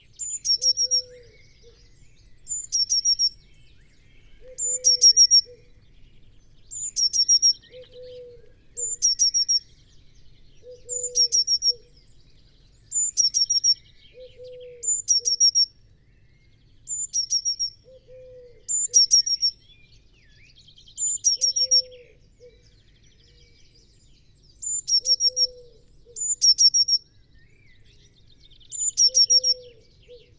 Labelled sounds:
Eurasian Blue Tit (Cyanistes caeruleus)